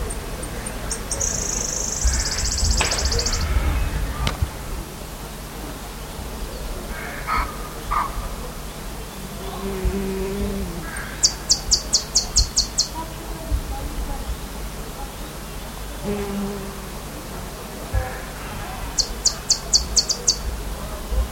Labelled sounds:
Gansu Leaf Warbler (Phylloscopus kansuensis)
- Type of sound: song